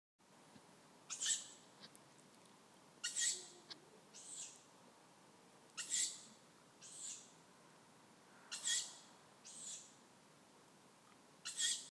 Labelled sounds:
Tawny Owl (Strix aluco)
- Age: juvenile
- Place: Huddinge, Huddinge, Stockholms län, Sweden
- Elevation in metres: 55
- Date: 2015-08-05 01:30
- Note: Two young tawny owls flying through the backyard at night. Recorded by Staffan Sandblom using the ChirpOMatic (Kvitteromat) iPhone app